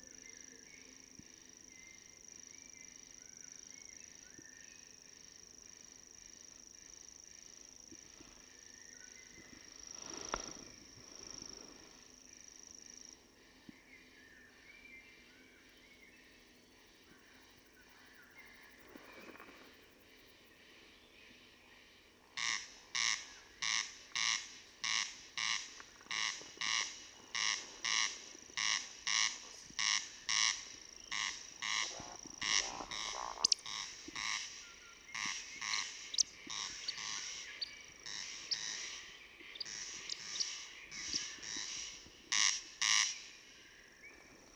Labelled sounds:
Corn Crake (Crex crex)
- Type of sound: song